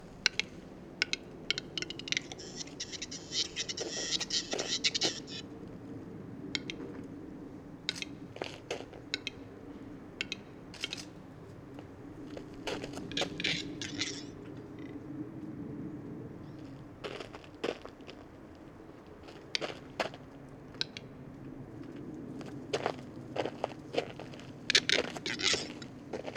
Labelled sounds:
Western Capercaillie (Tetrao urogallus)
- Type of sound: song
- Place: Bellefontaine, Jura, Bourgogne-Franche-Comté, France
- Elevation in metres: 1300
- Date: 2021-04-19 06:30